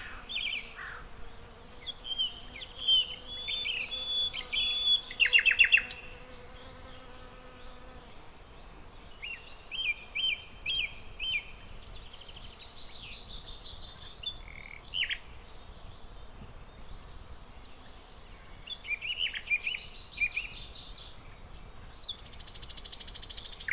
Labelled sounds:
Common Nightingale (Luscinia megarhynchos)
- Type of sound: song